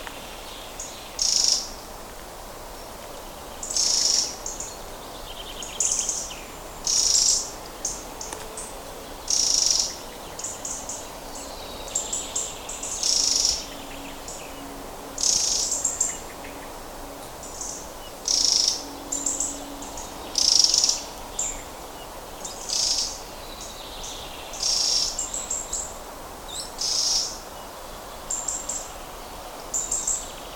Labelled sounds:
Eurasian Wren (Troglodytes troglodytes)
- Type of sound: alarm call
- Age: adult
- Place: Ploumagoar, Côtes-d'Armor, Bretagne, France
- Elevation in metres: 140
- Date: 2020-07-17 10:30
- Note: With Erithacus rubecula alarm and Fringilla coelebs song